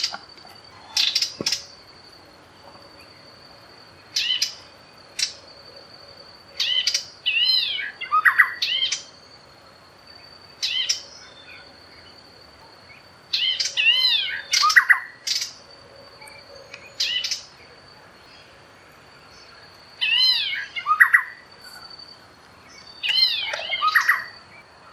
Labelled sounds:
Moustached Wren (Pheugopedius genibarbis)